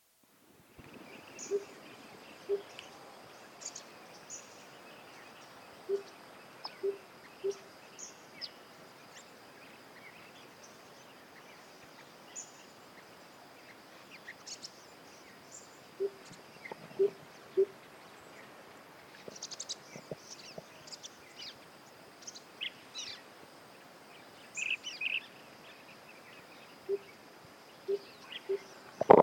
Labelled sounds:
Lesser Coucal (Centropus bengalensis)
- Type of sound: call
- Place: Maurole, Kabupaten Ende, Nusa Tenggara Timur, Indonesia
- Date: 1998-09-01